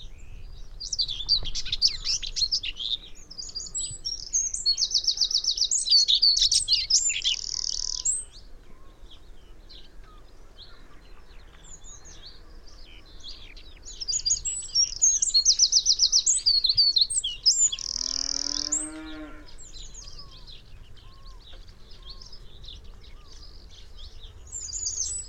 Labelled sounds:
Common Whitethroat (Curruca communis)